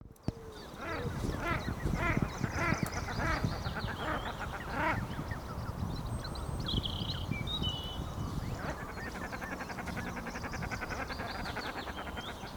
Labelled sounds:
Common Shelduck (Tadorna tadorna)
- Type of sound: call
- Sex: female, male
- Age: adult
- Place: King's Lynn and West Norfolk District (near Leziate), Norfolk, England, United Kingdom
- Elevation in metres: 20
- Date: 2023-04-14 07:30
- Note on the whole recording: 2 pairs courting on lake